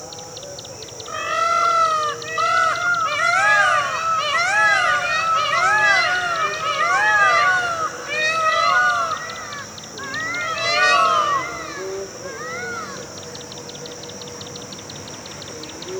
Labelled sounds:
Indian Peafowl (Pavo cristatus)
- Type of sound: call
- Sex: male
- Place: Dambulla, Matale, Central Province, Sri Lanka
- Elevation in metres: 190
- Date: 2015-01-12 18:00
- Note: calls several birds, perched (call to prayer in background)